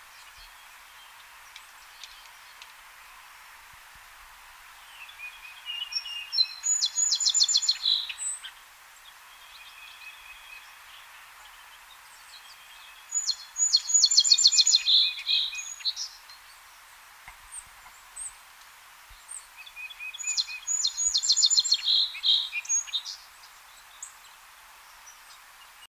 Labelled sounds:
Song Sparrow (Melospiza melodia)
- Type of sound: song